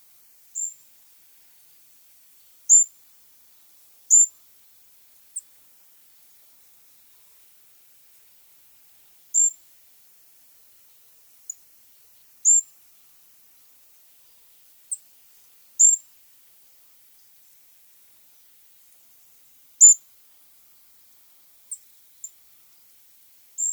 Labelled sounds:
Golden-crowned Kinglet (Regulus satrapa)
- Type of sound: call